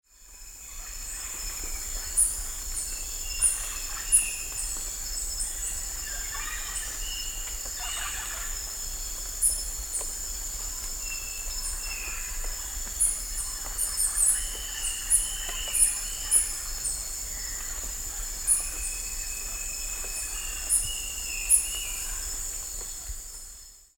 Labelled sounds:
Scarlet-breasted Dacnis (Dacnis berlepschi)
- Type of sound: call
- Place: Esmeraldas: Agua Blanca, Río Chimbagal, Ecuador
- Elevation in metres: 90
- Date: 2001-05-25
- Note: Moore et al. 2013: Bird Sounds of Ecuador DVD Pair foraging